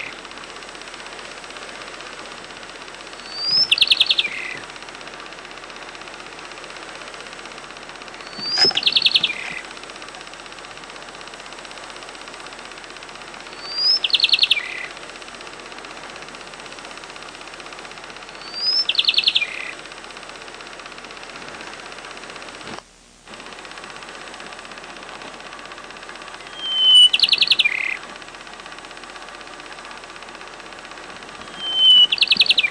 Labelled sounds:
African Rock Pipit (Anthus crenatus)
- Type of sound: song